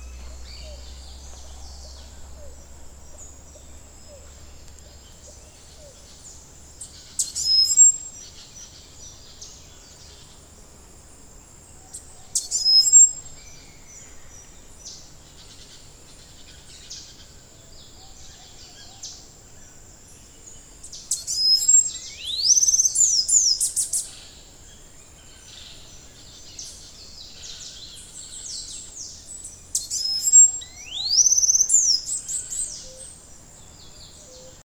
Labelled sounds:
Slate-colored Seedeater (Sporophila schistacea)
- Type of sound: song